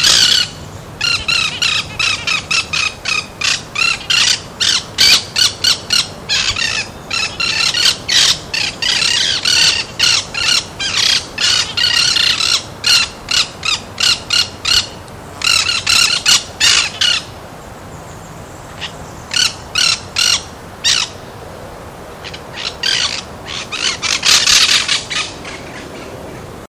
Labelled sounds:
Brown-throated Parakeet (Eupsittula pertinax)
- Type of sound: screeching